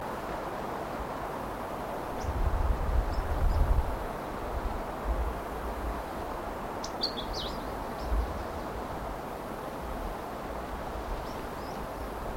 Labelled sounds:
Claudia's Leaf Warbler (Phylloscopus claudiae)
- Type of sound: song
- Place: China Jiuzhaigou, below Nuorilong, China
- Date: 1999-05-26